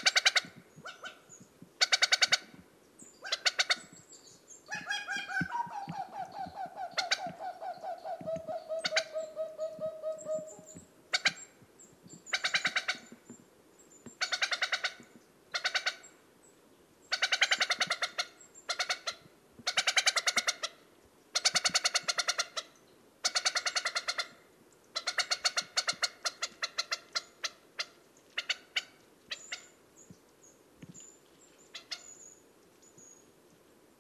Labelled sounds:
Chestnut-throated Huet-huet (Pteroptochos castaneus)